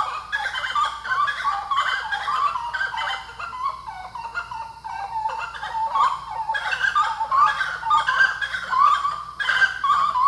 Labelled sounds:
Grey-cowled Wood Rail (Aramides cajaneus)